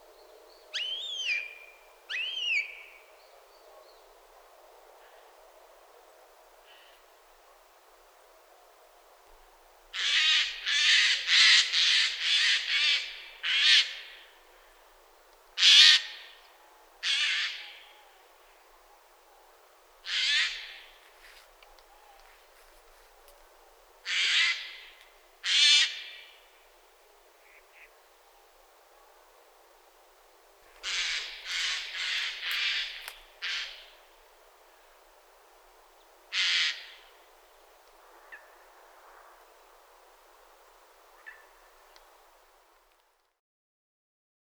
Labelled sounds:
Eurasian Jay (Garrulus glandarius)